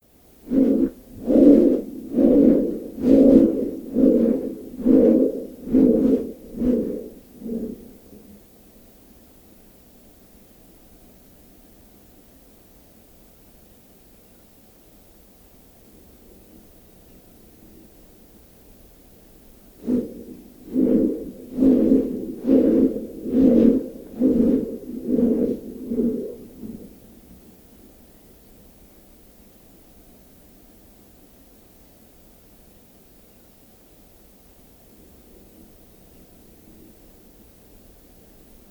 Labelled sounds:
Great Grey Owl (Strix nebulosa)
- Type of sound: song
- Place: Leivonmäki, Joutsa, Central Finland, Finland
- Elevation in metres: 130
- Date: 2012-04-07 07:00